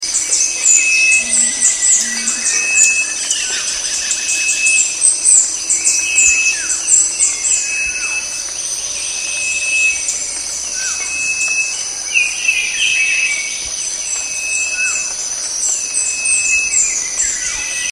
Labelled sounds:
Black-headed Tailorbird (Orthotomus nigriceps)
- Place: PICOP, Bislig, Mindanao, Philippines
- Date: 2009-05-04 15:00
- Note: high pitched whining song